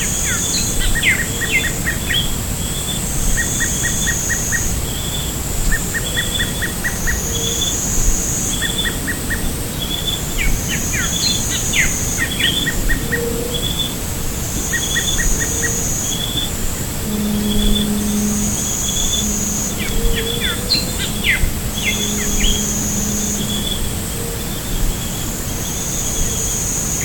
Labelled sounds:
Olivaceous Saltator (Saltator olivascens)